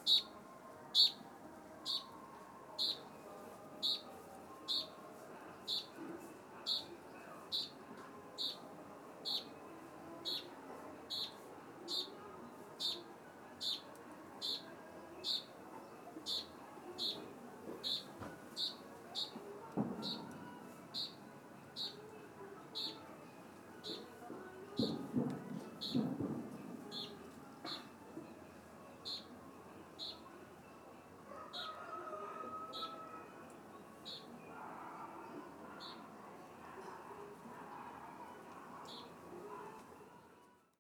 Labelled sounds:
Canyon Wren (Catherpes mexicanus)
- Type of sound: alarm call